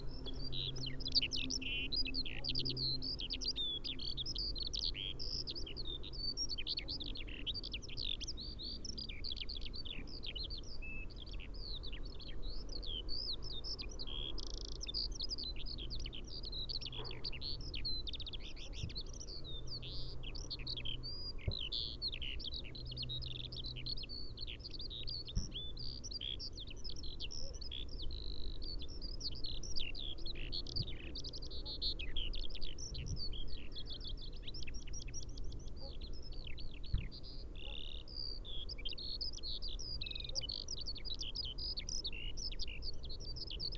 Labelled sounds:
Eurasian Skylark (Alauda arvensis)
- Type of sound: song
- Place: Ryedale District (near West Lutton), North Yorkshire, England, United Kingdom
- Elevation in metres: 110
- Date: 2016-03-08 08:28